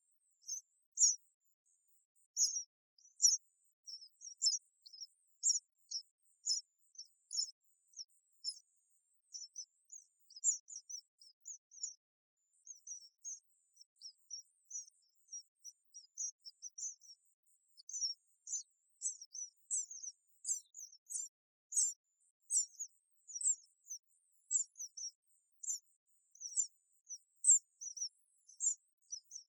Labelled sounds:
House Sparrow (Passer domesticus)
- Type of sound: begging call
- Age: juvenile
- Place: Janowica village, Poland
- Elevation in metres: 170
- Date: 2011-10-04 11:00